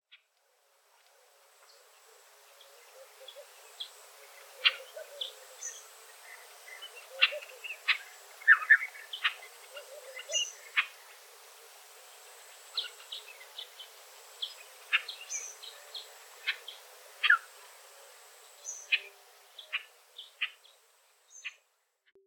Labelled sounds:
Lesser Swamp Warbler (Acrocephalus gracilirostris)
- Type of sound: alarm call
- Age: adult
- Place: City of Matlosana (near Klerksdorp), Southern DC, North West, South Africa
- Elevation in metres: 1300
- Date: 2021-03-22 16:00
- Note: Calling from reed bed in Schoonspruit